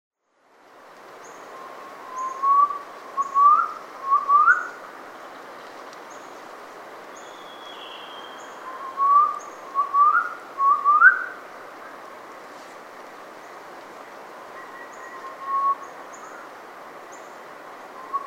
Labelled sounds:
Hill Partridge (Arborophila torqueola)
- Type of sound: song
- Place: Chopta, Kedarnath NP, Uttarakhand, India
- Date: 2019-04-18 09:30
- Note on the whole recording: Alternative song